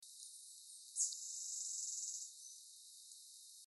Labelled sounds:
Cinnamon Flycatcher (Pyrrhomyias cinnamomeus)
- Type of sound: call
- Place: Vía Antigua a Neiva, Mirador de los tucanes, Colombia
- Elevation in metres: 1300
- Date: 2020-05-20 15:30